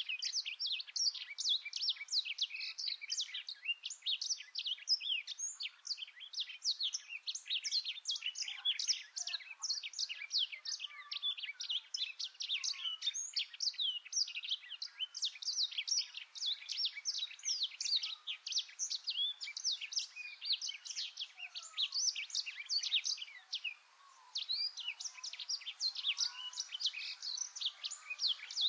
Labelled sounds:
White-rumped Seedeater (Crithagra leucopygia)
- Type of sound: song